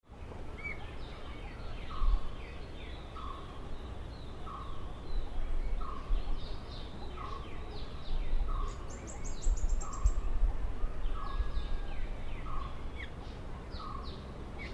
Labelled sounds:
Square-tailed Bulbul (Hypsipetes ganeesa)
- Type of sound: call, soft contact calls
- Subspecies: ganeesa
- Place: India Pothumedu, Munnar, Kerala, India
- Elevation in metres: 1500
- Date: 2006-02-13 08:30